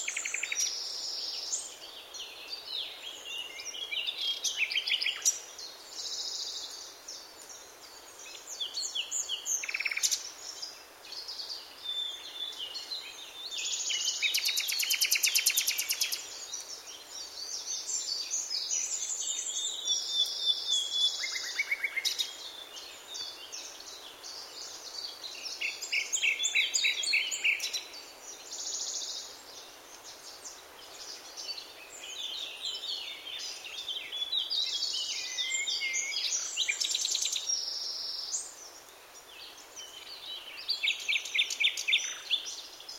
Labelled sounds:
Western Bonelli's Warbler (Phylloscopus bonelli)
- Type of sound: song